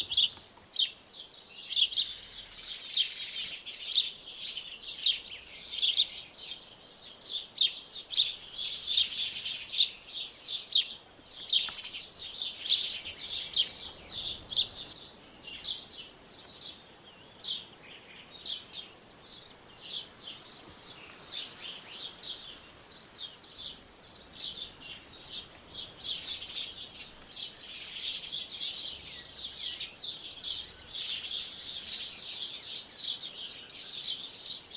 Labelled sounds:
House Sparrow (Passer domesticus)